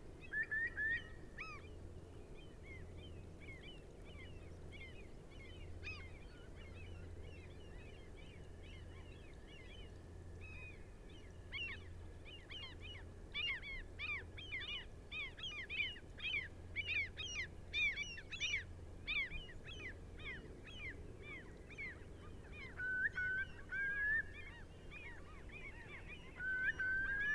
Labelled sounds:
Eurasian Curlew (Numenius arquata)